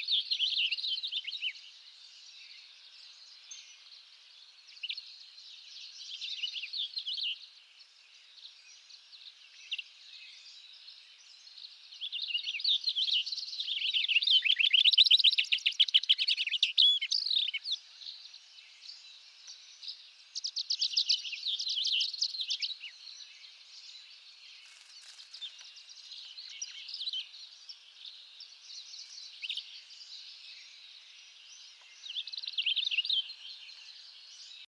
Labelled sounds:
Cassin's Finch (Haemorhous cassinii)
- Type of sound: song